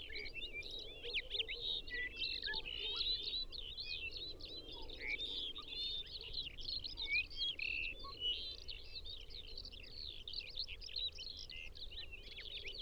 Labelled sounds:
Dupont's Lark (Chersophilus duponti)
- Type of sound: song